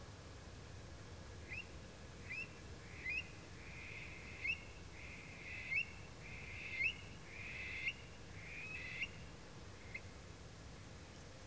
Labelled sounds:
Eurasian Stone-curlew (Burhinus oedicnemus)
- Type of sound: call, flight call, nocturnal flight call
- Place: Arrondissement de la Rochelle (near Saint-Xandre), Charente-Maritime, Nouvelle-Aquitaine, France
- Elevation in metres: 20
- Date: 2022-08-11 04:48